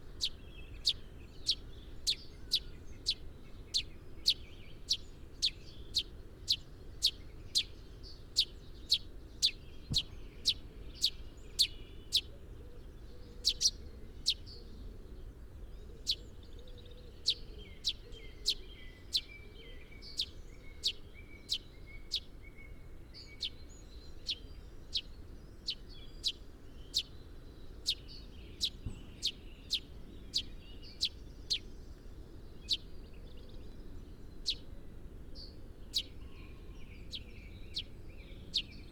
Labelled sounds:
Eurasian Tree Sparrow (Passer montanus)
- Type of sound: call